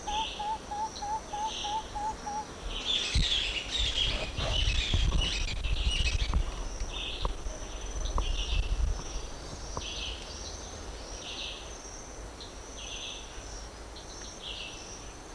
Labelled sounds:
Spotted Bamboowren (Psilorhamphus guttatus)
- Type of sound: song